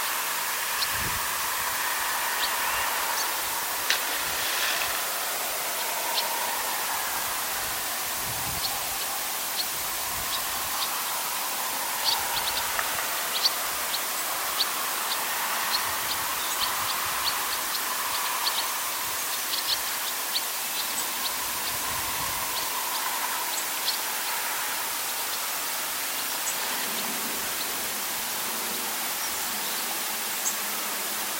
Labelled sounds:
Barn Swallow (Hirundo rustica)